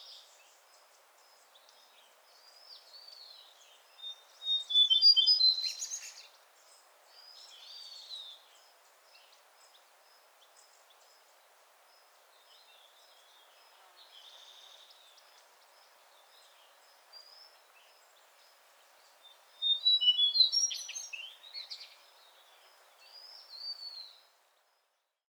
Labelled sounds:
Lesser Shortwing (Brachypteryx leucophris)
- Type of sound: song